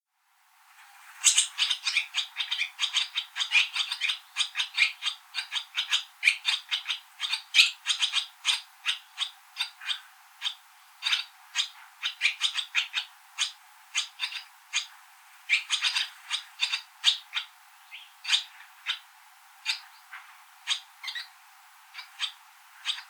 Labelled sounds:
Barn Swallow (Hirundo rustica)
- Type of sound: Begging calls
- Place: Pevestorf, Hoehbeck, Niedersachsen, Germany
- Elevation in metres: 20
- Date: 2013-09-01 07:51
- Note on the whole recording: Begging calls of nearly adult juveniles at their nests